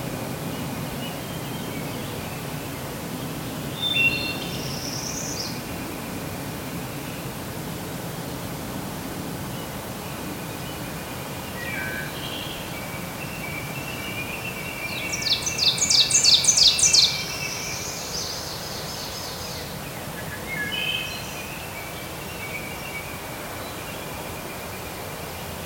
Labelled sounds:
Ovenbird (Seiurus aurocapilla)
- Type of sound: song